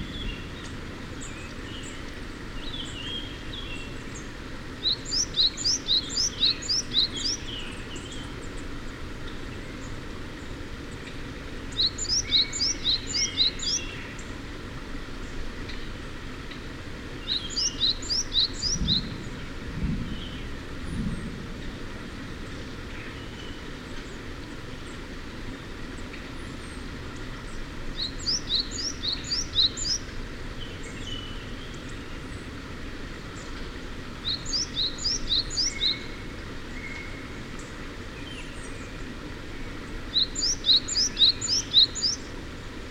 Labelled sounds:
Japanese Tit (Parus minor)